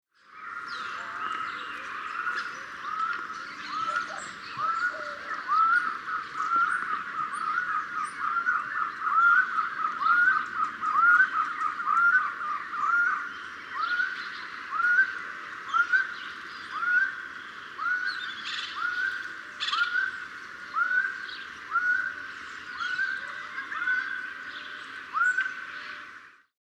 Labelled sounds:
Laughing Falcon (Herpetotheres cachinnans)
- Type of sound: call
- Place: Guacimo road north of Tarcoles river, Puntarenas, Costa Rica
- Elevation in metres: 10
- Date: 2010-03-24 06:30